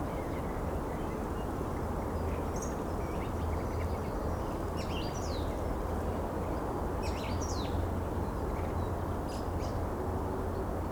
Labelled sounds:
Song Thrush (Turdus philomelos)
- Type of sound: song